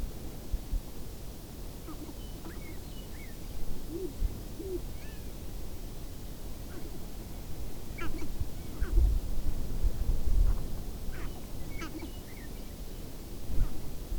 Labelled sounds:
Sharp-tailed Grouse (Tympanuchus phasianellus)